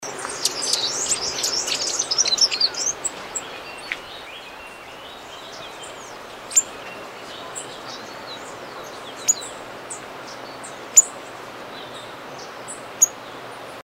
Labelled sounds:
Yellow-thighed Brushfinch (Atlapetes tibialis)
- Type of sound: call, song
- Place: Sevegre Lodge, San Gerardo de Dota, Costa Rica
- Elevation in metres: 1200
- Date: 2012-06-30
- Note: three birds moving together